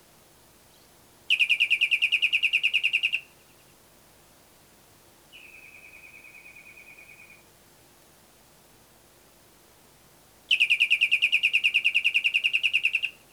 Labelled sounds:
Equatorial Antpitta (Grallaria saturata)
- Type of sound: alarm call